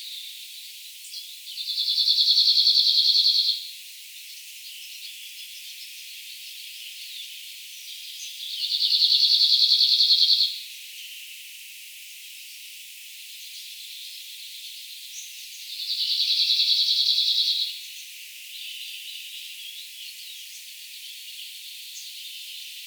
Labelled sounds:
Arctic Warbler (Phylloscopus borealis)
- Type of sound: song